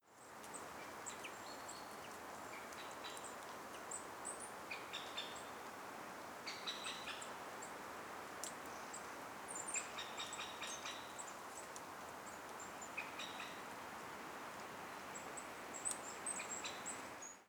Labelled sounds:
Middle Spotted Woodpecker (Dendrocoptes medius)
- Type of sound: call
- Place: Puilaurens, Aude, Occitanie, France
- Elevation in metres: 850
- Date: 2021-01-16 13:45